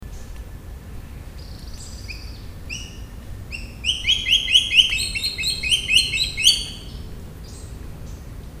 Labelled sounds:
Grey-bellied Hawk (Accipiter poliogaster)
- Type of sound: song
- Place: Parque Estadual da Cantareira, núcleo Cabuçu, Guarulhos, SP, Brazil
- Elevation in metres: 750
- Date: 2014-05-05 07:00